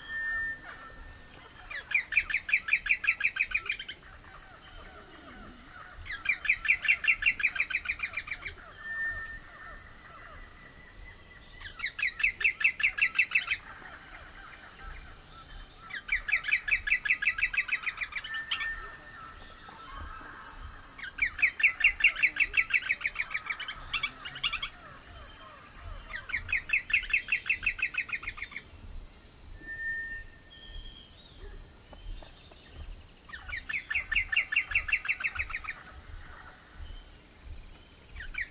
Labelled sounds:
Dusky Antbird (Cercomacroides tyrannina)